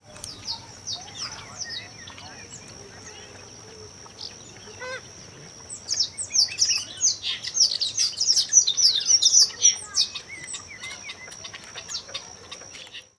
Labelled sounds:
Black-headed Weaver (Ploceus melanocephalus)
- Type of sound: call
- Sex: male
- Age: adult
- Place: Observatório de São Lourenço (near Almancil), Loulé, Faro, Portugal
- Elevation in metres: 0
- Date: 2023-05-21 12:41